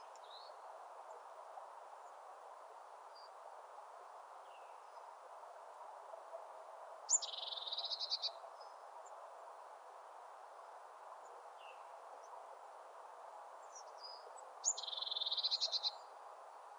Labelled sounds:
Eurasian Blue Tit (Cyanistes caeruleus)
- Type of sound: alarm call